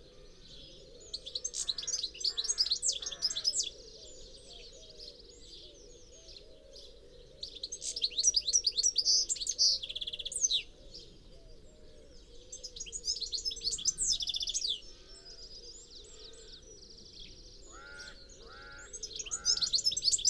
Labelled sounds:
European Goldfinch (Carduelis carduelis)